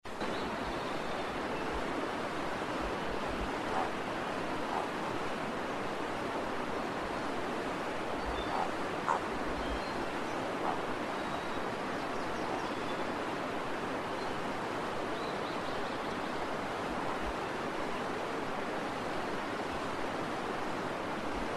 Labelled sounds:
Black-throated Toucanet (Aulacorhynchus atrogularis)
- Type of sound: call
- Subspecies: cyanolaemus
- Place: Gocta, near Chachapoyas, Amazonas, Peru
- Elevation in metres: 1700
- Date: 2006-05-27 09:00